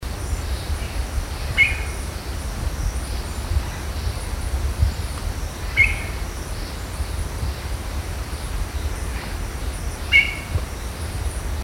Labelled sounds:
Makira Thrush (Zoothera margaretae)
- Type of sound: call
- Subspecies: margaretae
- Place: Baranaigasi Ridge, Makira, Solomon Islands
- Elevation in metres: 900
- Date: 2006-11-29 17:25
- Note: Not seen. Tape ref. A 588-593